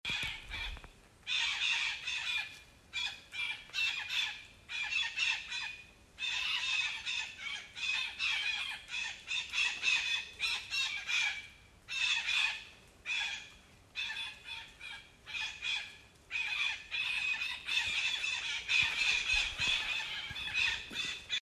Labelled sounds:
Golden-plumed Parakeet (Leptosittaca branickii)
- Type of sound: call
- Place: Manizales, Caldas, Colombia
- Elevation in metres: 2700
- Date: 2022-12-22 08:00
- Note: Large single-species flock of ~10 birds landed in canopy of tree at Rio Blanco reserve, actively vocalising